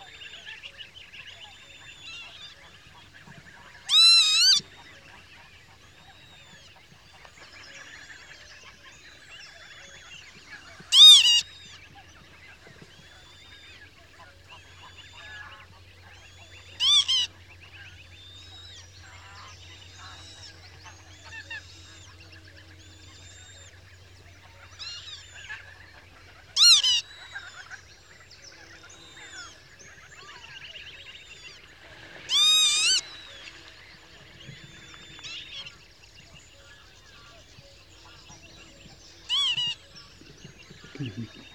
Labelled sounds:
Northern Lapwing (Vanellus vanellus)
- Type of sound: call